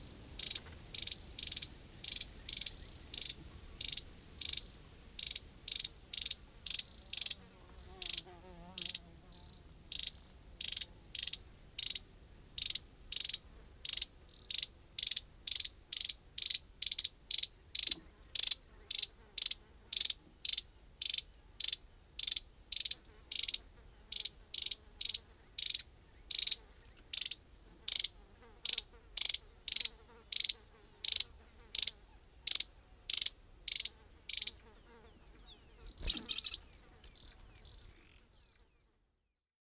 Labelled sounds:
Long-billed Crombec (Sylvietta rufescens)
- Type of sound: call